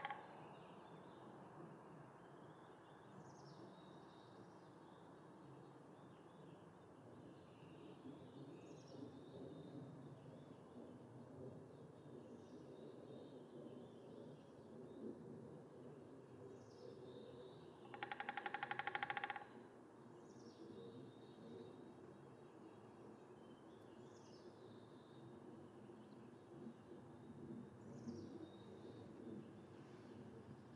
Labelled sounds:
American Three-toed Woodpecker (Picoides dorsalis)
- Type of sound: drumming